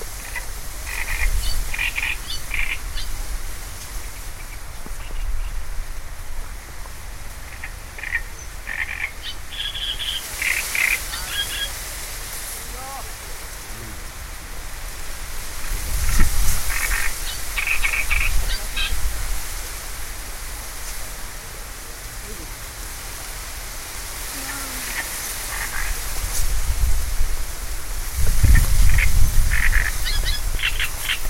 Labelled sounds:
Great Reed Warbler (Acrocephalus arundinaceus)
- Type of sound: song
- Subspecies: arundinaceus
- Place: Pakoštane, Općina Pakoštane, Zadar County, Croatia
- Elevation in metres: 0
- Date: 2014-07-08 10:30